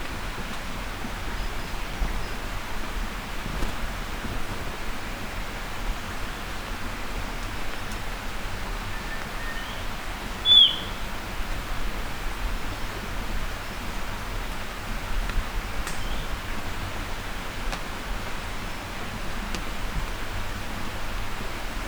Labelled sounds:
Ochre-breasted Antpitta (Grallaricula flavirostris)
- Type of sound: song
- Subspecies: mindoensis
- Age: adult
- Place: Distrito Metropolitano de Quito, Pichincha, Parroquia Nanegalito, Nueva Granada, Hacienda Los Yumbos, Ecuador
- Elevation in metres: 1600
- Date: 2024-03-30 08:11